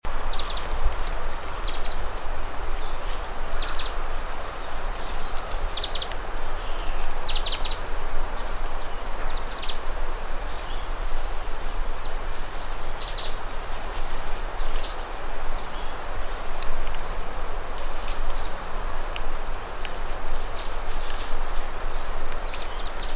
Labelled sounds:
Chestnut-backed Chickadee (Poecile rufescens)
- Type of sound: call
- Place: Rocky Point Bird Observatory, Metchosin, Vancouver Island, BC, Canada
- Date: 2012-08-24 09:19